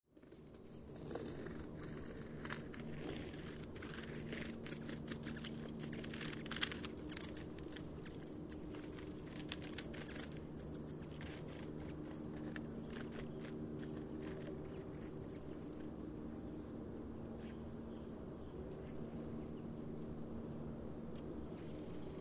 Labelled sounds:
Cirl Bunting (Emberiza cirlus)
- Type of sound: call, song
- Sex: male
- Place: Deidesheim (near Bad Dürkheim), Rhineland-Palatinate, Germany
- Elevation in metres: 190
- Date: 2013-03-28 09:25
- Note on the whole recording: Recording starts with two neighbouring males in territorial dispute chasing each other through a low thorn bush giving high pitched calls. The opponents then fly off in different directions (but not far) and start to sing. One bird is in focus, the other one is heard in the background. One of the first warm and sunny days in spring. Equipment: Telinga Pro 7 Stereo Dat Mic, Sound Devices 702